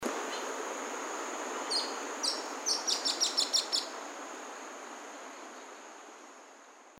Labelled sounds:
Social Flycatcher (Myiozetetes similis)
- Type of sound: call
- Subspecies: columbianus
- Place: Cotumbo road, Aragua, Venezuela
- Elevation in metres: 150
- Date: 2008-01-31 15:30
- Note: Natural vocalization from a single bird in creek edge of coastal semi-humid habitat. Sitting about 10 m up